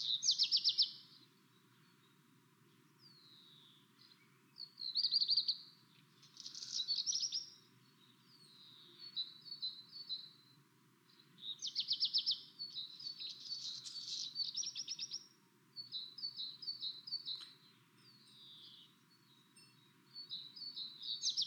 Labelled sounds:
Black Redstart (Phoenicurus ochruros)
- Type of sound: song